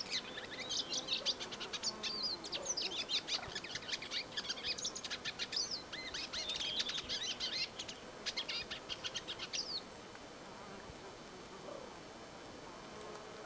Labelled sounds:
Yellow-faced Siskin (Spinus yarrellii)
- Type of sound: song